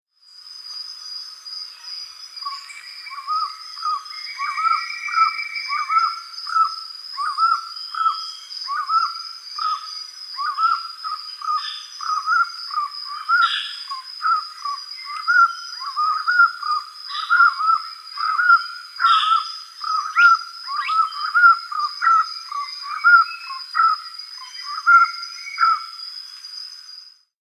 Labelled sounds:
Collared Puffbird (Bucco capensis)